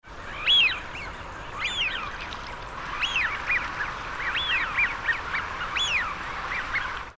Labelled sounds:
Eurasian Wigeon (Mareca penelope)
- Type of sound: song
- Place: Samish Island, Skagit Co., WA, United States
- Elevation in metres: 20
- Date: 2009-12-26 15:10
- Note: Double noted calls of American Wigeon also in recording